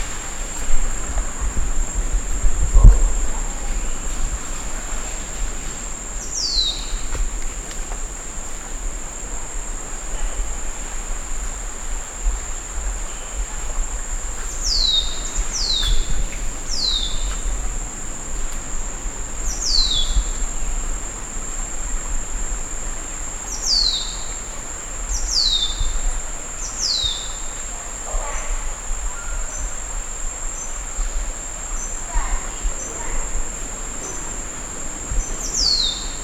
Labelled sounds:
White-throated Shrike-Tanager (Lanio leucothorax)
- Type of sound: song